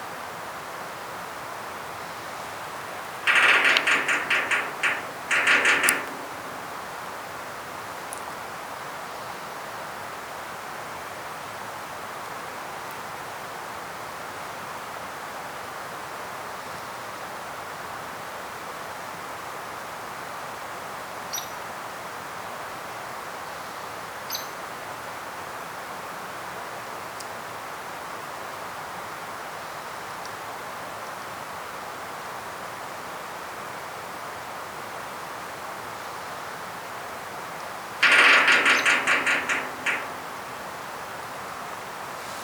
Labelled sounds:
Red-breasted Sapsucker (Sphyrapicus ruber)
- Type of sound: drumming
- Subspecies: daggetti
- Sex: male
- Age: adult
- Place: Big Pine Canyon, Inyo County, California, United States
- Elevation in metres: 2300
- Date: 2021-03-27 10:00
- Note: Display drumming on metal dumpster. Tascam DR-05 Audacity